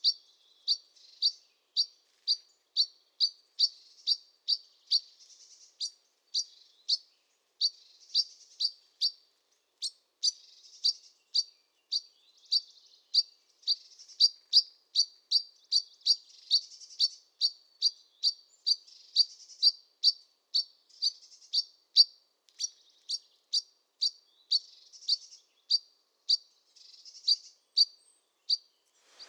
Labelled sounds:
European Pied Flycatcher (Ficedula hypoleuca)